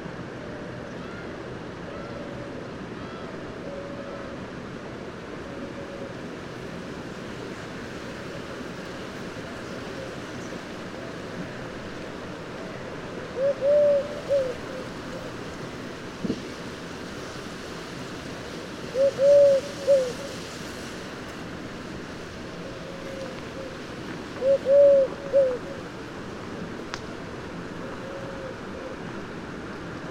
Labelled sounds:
Eurasian Collared Dove (Streptopelia decaocto)
- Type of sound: song